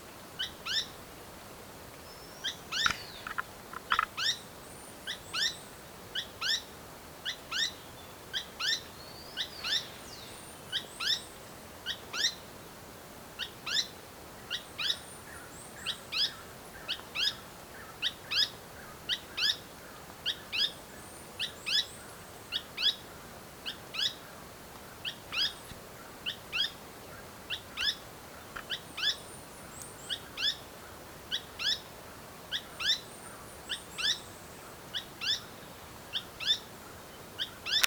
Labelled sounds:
Azara's Spinetail (Synallaxis azarae)
- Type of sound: song